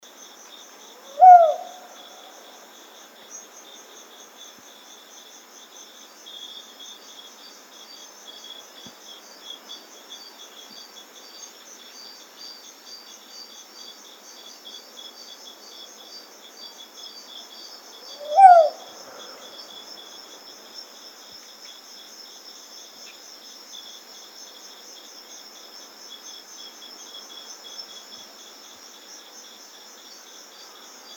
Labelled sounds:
White-browed Owl (Athene superciliaris)
- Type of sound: song
- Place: Masoala National Park, Madagascar
- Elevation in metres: 20
- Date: 2012-10-27